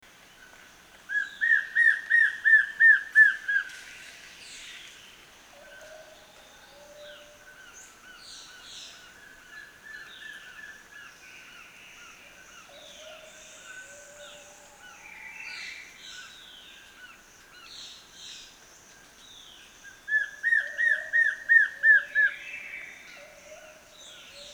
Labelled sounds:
White-bearded Antshrike (Biatas nigropectus)
- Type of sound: song
- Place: Intervales State Park, Sao Paolo, Brazil
- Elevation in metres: 850
- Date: 2014-09-30 10:00
- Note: natural vocalization; song from a male bird moving at mid-height through a tall, dense bamboo patch in tall humid forest